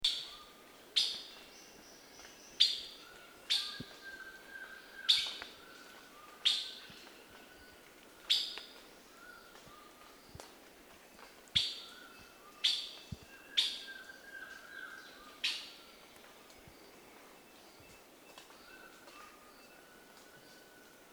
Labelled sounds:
Plain-brown Woodcreeper (Dendrocincla fuliginosa)
- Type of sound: call
- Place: Cristalino Jungle Lodge, MT, Brazil
- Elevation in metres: 260
- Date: 2013-08-04 08:00